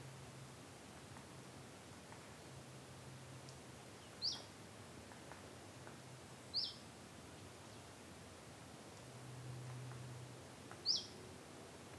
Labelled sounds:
Common Chiffchaff (Phylloscopus collybita)
- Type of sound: call